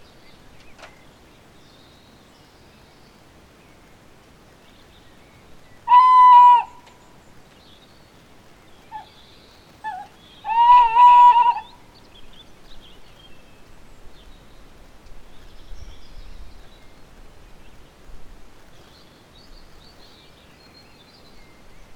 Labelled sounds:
Tawny Owl (Strix aluco)
- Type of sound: song